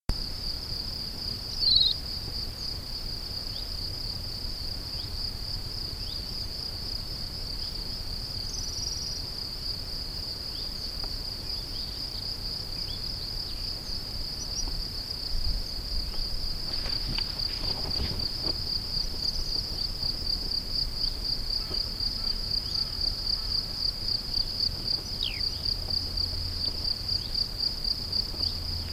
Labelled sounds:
Eurasian Skylark (Alauda arvensis)
- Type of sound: call
- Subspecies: arvensis
- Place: Parentis-en-Born, Landes forest, Aquitaine, France
- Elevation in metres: 40
- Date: 2016-05-27 10:30
- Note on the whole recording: Bird perched conspicuously at top of a dead branche (about 80 cm from the ground) and calling quietly. Open area between two plantations of young pines, with gorses, heather, tall grasses and wild flowers. Several Skylarks are nesting in this area, and this time, this one was calling between two longer songs